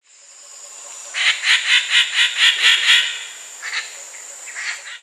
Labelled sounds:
Bornean Black Magpie (Platysmurus aterrimus)
- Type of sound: call
- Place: Semenggoh Nature Reserve, Bahagian Kuching, Sarawak, Malaysia
- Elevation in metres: 40
- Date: 2011-10-02 08:30